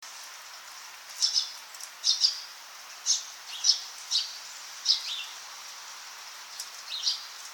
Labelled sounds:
Eurasian Tree Sparrow (Passer montanus)
- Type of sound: call
- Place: Laajakallio, Kirkkonummi, Uusimaa, Finland
- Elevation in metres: 30
- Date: 2013-10-24 09:46